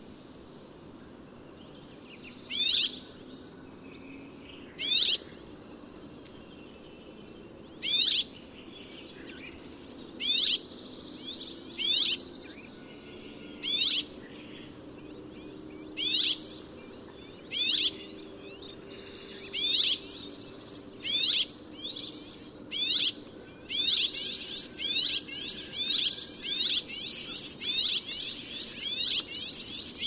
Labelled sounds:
Rock Sparrow (Petronia petronia)
- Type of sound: song